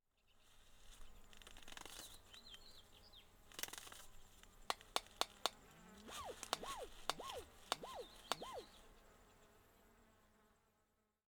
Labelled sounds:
Chatham Pigeon (Hemiphaga chathamensis)
- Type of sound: display
- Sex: male
- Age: adult
- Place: Taiko Camp, Chatham Island, New Zealand
- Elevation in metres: 160
- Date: 2022-02-17 09:30
- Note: This was recorded passively in a fruiting Matipo tree so I didn't see what was happening but this is the Parea dancing display - usually a pair are sat near each other, the male puffs out his chest, sinks his head in, stretches up his body & then bounces up & down several times. I'm not sure how some of the sounds are made, they don't look like they're clapping their bills when they do this but it sounds like they are